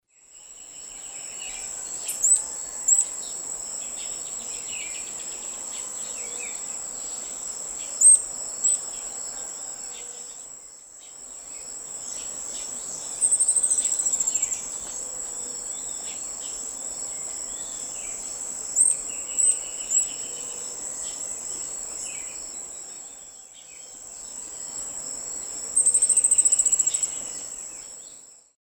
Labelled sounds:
Olivaceous Piculet (Picumnus olivaceus)
- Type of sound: call, song
- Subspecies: harterti
- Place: Esmeraldas: Playa de Oro, village and vicinity, Río Santiago, Ecuador
- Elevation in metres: 60
- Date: 1997-11-21
- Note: Moore et al. 2013: Bird Sounds of Ecuador DVD Intervals partially shortened